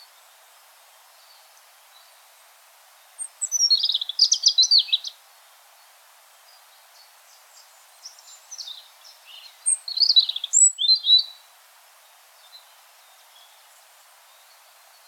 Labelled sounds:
European Robin (Erithacus rubecula)
- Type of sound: song